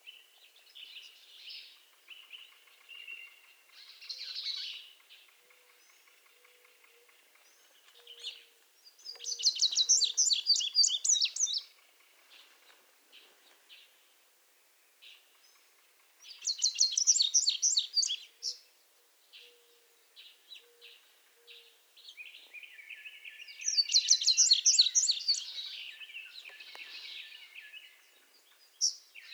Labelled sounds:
Indigo Bunting (Passerina cyanea)